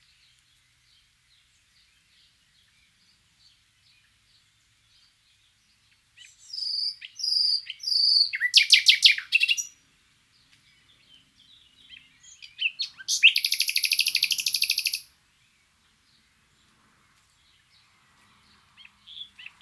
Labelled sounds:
Common Nightingale (Luscinia megarhynchos)
- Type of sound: song